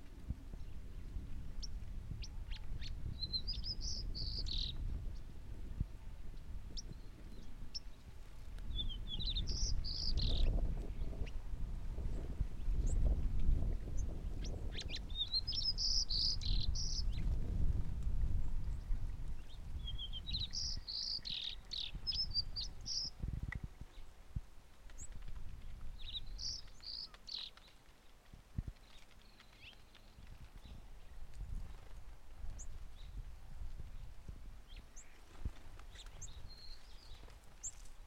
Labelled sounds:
White-crowned Sparrow (Zonotrichia leucophrys)